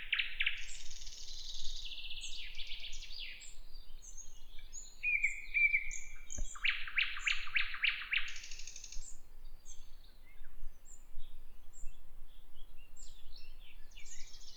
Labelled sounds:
Thrush Nightingale (Luscinia luscinia)
- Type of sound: song